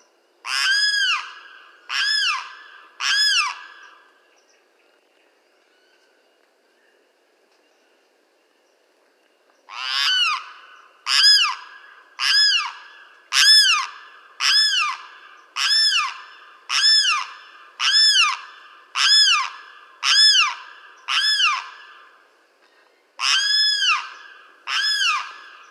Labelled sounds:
Limpkin (Aramus guarauna)
- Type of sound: call